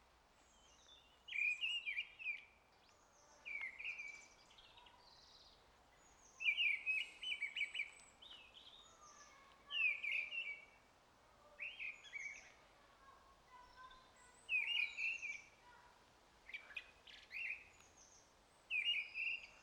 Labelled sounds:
Mistle Thrush (Turdus viscivorus)
- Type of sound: song